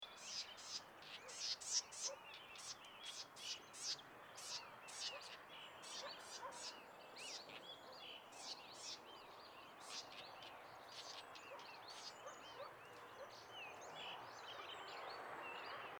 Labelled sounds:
House Wren (Troglodytes aedon)
- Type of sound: call
- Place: Estación Biológica Senda Darwin, Chiloé, Los Lagos, Chile
- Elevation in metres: 30
- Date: 2015-01-17 11:00